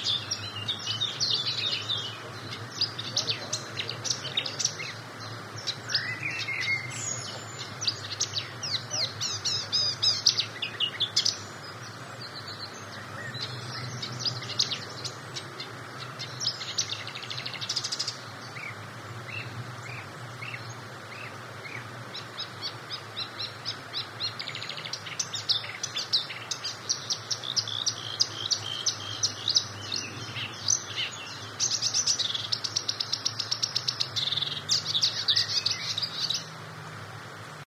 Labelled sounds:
Marsh Warbler (Acrocephalus palustris)
- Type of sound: song